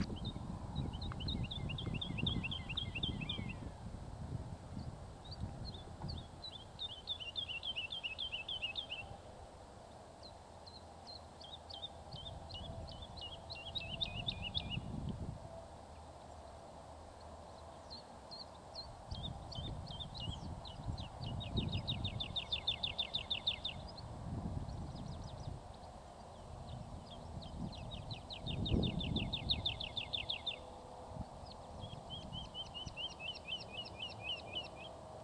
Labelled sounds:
Woodlark (Lullula arborea)
- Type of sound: song
- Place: Socerb, Koper, Slovenia
- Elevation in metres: 380
- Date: 2017-02-17 12:00